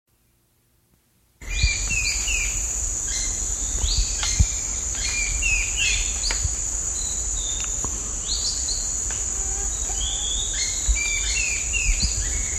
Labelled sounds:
Peruvian Warbling Antbird (Hypocnemis peruviana)
- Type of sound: song
- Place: Manu Wildlife Centre, Madre de Dios, Peru
- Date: 2000-06-26 9:55
- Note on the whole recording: two and three noted calls